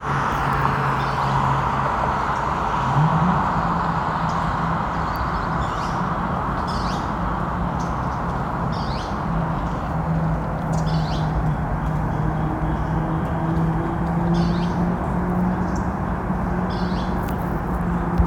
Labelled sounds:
Thick-billed Kingbird (Tyrannus crassirostris)
- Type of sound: call
- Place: Los Angeles, Los Angeles County, California, United States
- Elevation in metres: 150
- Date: 2023-12-22 08:00